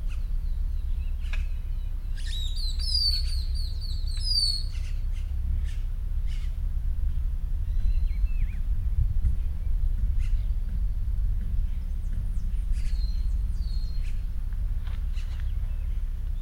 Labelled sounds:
Great-tailed Grackle (Quiscalus mexicanus)